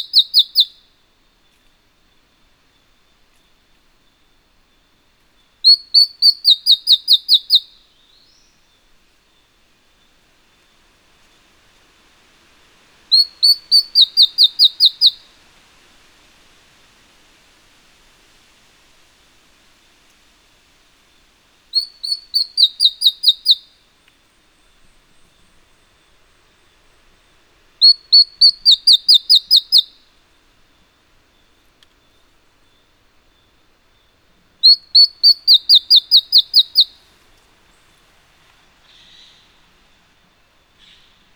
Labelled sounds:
Dull-mantled Antbird (Sipia laemosticta)
- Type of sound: song